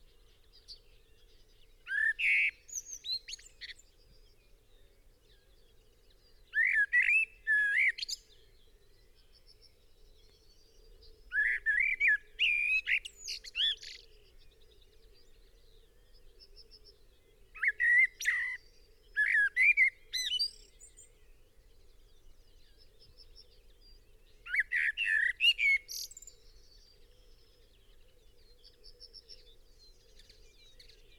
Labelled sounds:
Common Blackbird (Turdus merula)
- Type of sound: song